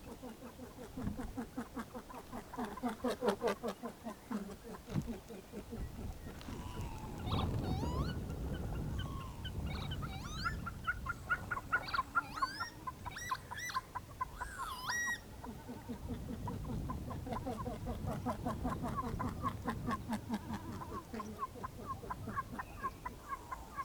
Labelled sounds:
Northern Lapwing (Vanellus vanellus)
- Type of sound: flight call